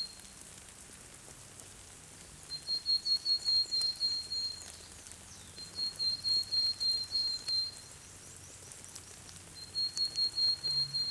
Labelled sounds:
Willow Tit (Poecile montanus)